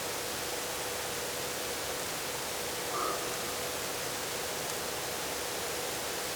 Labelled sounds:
Eurasian Bittern (Botaurus stellaris)
- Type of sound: nocturnal flight call
- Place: Chassey, Côte-d'Or, Bourgogne-Franche-Comté, France
- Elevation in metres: 340
- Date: 2023-03-28 00:56